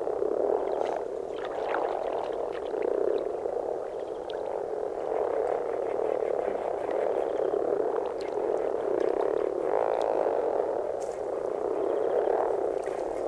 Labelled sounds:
Common Frog (Rana temporaria)
- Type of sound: advertisement call